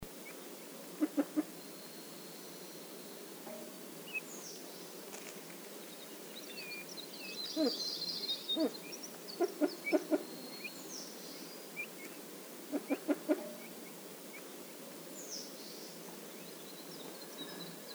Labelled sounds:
Spruce Grouse (Canachites canadensis)
- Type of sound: alarm call, call
- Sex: female
- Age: juvenile
- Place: Parc national des Grands-Jardins, Charlevoix, Québec, Canada
- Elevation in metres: 700
- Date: 2014-07-13 08:10
- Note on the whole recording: Female calling from a low perch with 5 chicks hiding in dense undergrowth. Habitat: mature coniferous forest